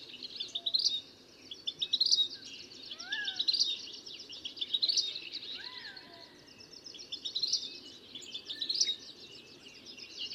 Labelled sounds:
Vermilion Flycatcher (Pyrocephalus obscurus)
- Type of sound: dawn song